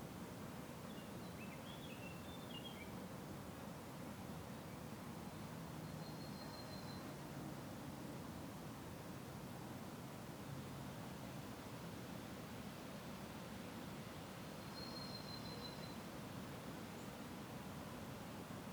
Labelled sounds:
Yellowhammer (Emberiza citrinella)